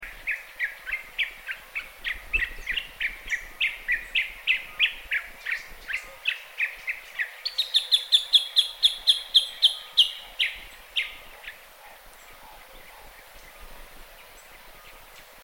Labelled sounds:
Yellow-whiskered Greenbul (Eurillas latirostris)
- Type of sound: song
- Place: Nyeri, Kenya
- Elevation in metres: 1700
- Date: 2016-01-06 08:47
- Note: The recording was filtered using a high pass filter with 500 Hz cutoff. The recording was obtained at the Dedan Kimathi University of Technology conservancy which is part of the Mount Kenya ecosystem